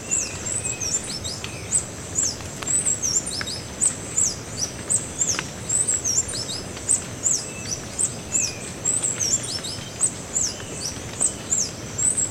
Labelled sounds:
Stripe-throated Hermit (Phaethornis striigularis)
- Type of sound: song